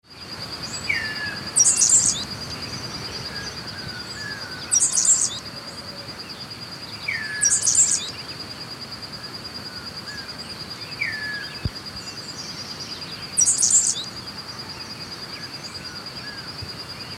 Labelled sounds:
Dull-colored Grassquit (Asemospiza obscura)
- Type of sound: song
- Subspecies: pauper
- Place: Azuay: upper Yunguilla Valley, Ecuador
- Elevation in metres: 1650
- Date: 2000-04-14